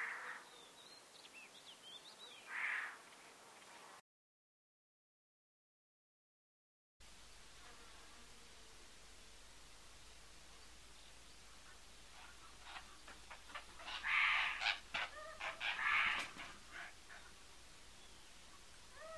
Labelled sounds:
Eurasian Hoopoe (Upupa epops)
- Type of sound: call